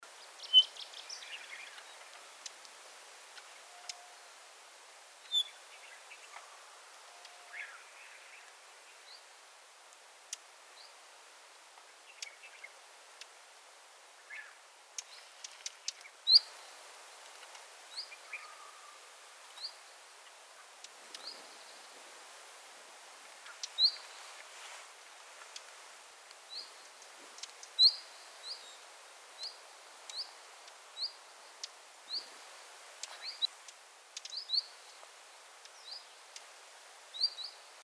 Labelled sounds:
Palestine Sunbird (Cinnyris osea)
- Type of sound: call
- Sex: female, male
- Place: Tanomah, Aseer Province, Saudi Arabia
- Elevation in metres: 2300
- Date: 2014-01-24 17:00